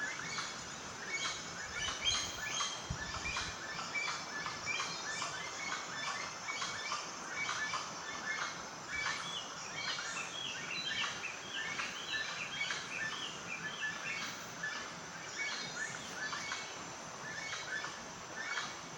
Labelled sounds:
Grey-headed Chachalaca (Ortalis cinereiceps)
- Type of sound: alarm call